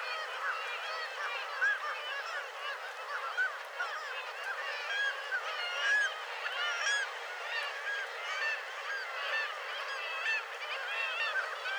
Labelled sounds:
Black-legged Kittiwake (Rissa tridactyla)
- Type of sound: call
- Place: Arrondissement de Bayeux (near Saint-Pierre-du-Mont), Calvados, Normandy, France
- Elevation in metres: 20
- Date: 2024-03-06 13:42